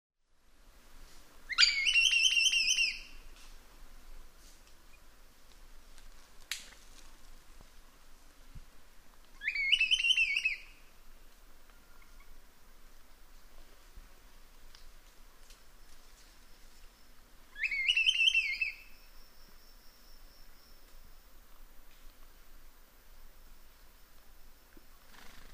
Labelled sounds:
Bright-rumped Attila (Attila spadiceus)
- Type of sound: call
- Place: PN Yaxhá, Petén, Guatemala
- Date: 2024-02-20 16:00